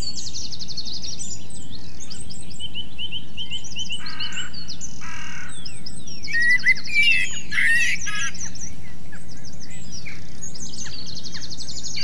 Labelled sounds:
Common Blackbird (Turdus merula)
- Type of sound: song